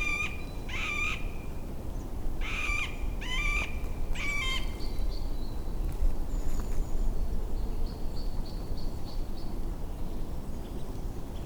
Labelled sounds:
Middle Spotted Woodpecker (Dendrocoptes medius)
- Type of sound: song